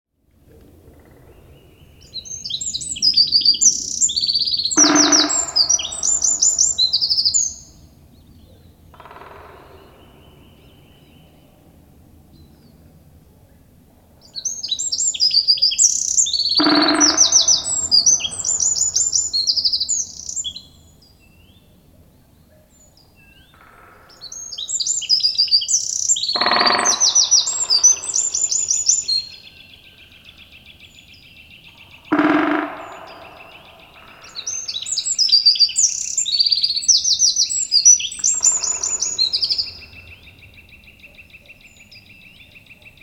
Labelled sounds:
Eurasian Wren (Troglodytes troglodytes)
- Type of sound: song
- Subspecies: troglodytes
- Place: Gmina Kampinos (near Kampinos), warszawski zachodni, mazowieckie, Poland
- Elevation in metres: 90
- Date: 2021-03-06 12:00